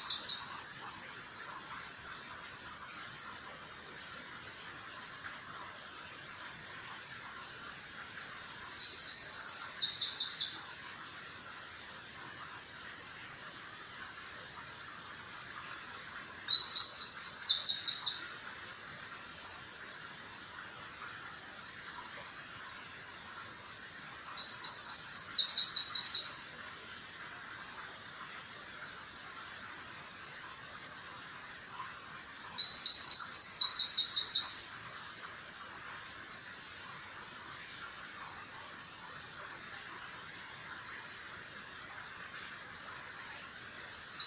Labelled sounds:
Dull-mantled Antbird (Sipia laemosticta)
- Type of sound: song